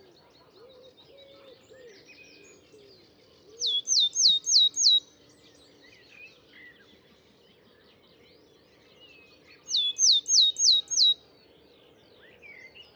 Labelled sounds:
Willow Tit (Poecile montanus)
- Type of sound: song